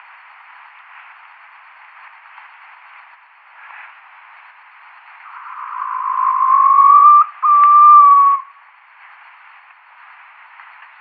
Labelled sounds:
Sulawesi Pitta (Erythropitta celebensis)
- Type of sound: song
- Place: Gunung Mahawu, Minahasa, North Sulawesi, Indonesia
- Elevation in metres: 1300
- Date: 2018-11-21 09:30